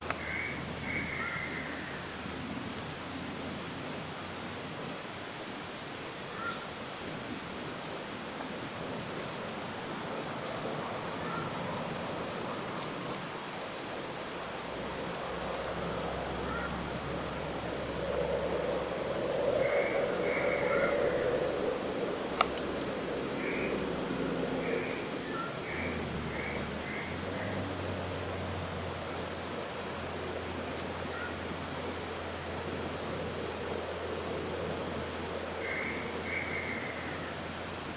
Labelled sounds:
Tataupa Tinamou (Crypturellus tataupa)
- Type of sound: song
- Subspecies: tataupa
- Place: Araquari, Santa Catarina, Brazil
- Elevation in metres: 40
- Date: 2017-08-31 16:00